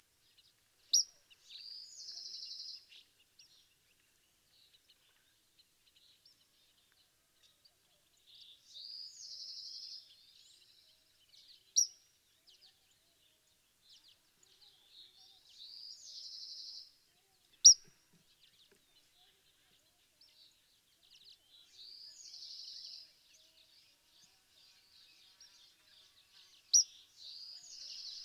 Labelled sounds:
Vermilion Flycatcher (Pyrocephalus obscurus)
- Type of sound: call
- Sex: male
- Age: adult
- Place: Monte Albán, Santa Cruz Xoxocotlán, Oaxaca, Mexico
- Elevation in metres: 1900
- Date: 2023-02-23 08:22